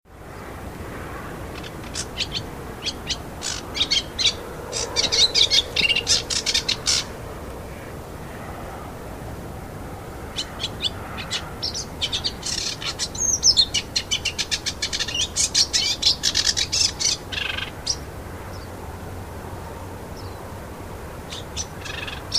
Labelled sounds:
Sedge Warbler (Acrocephalus schoenobaenus)
- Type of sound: song
- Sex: male
- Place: Barranco de la Torre, Fuerteventura, Spain
- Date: 2008-03-05 10:00